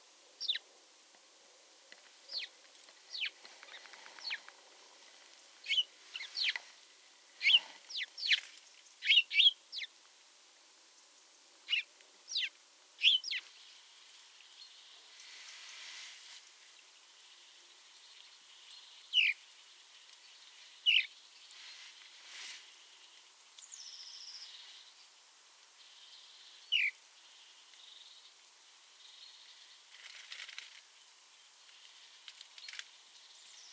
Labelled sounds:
House Sparrow (Passer domesticus)